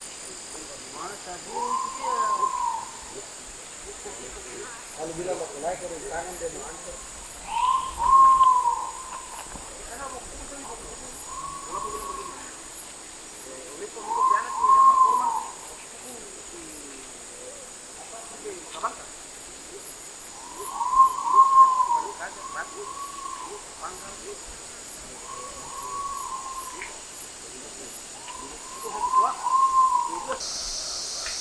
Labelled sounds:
Ivory-breasted Pitta (Pitta maxima)
- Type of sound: song
- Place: Buli Road, East Halmahera, North Maluku, Indonesia
- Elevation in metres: 550
- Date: 2014-09-20 09:30